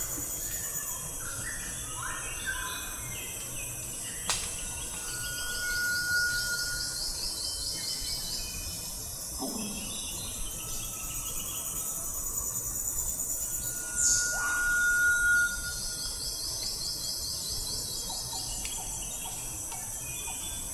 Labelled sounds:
Rail-babbler (Eupetes macrocerus)
- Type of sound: song